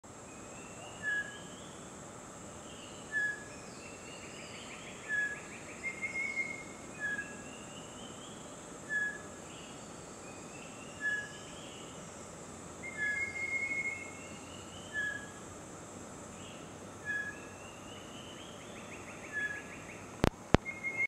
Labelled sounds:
Maroon-breasted Philentoma (Philentoma velata)
- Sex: male
- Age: adult
- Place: Mersing, Johor, Malaysia
- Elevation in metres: 0
- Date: 2020-07-13 09:30